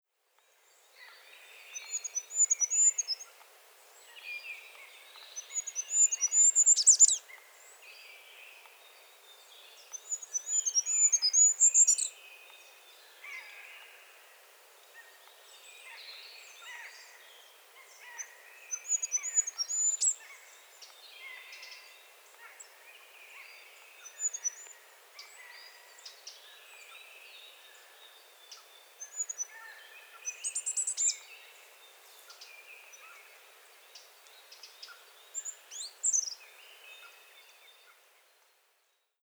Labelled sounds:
Goldcrest (Regulus regulus)
- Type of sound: call, song
- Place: Naturpark Stromberg-Heuchelberg, Baden-Württemberg, Germany
- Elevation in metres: 300
- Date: 2015-03-08
- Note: Edge of coniferous forest, surrounded by young growth and mixed forest. Late morning